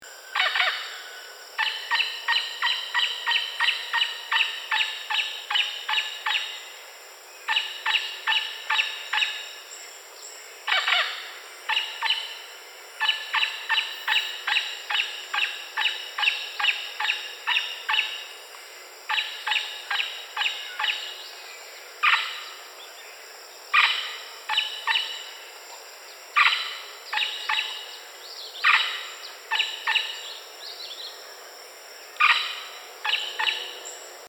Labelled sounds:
Southern Mealy Amazon (Amazona farinosa)
- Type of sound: call
- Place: Pipeline Road, Colon, Panama
- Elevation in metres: 50
- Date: 2009-03-24 08:40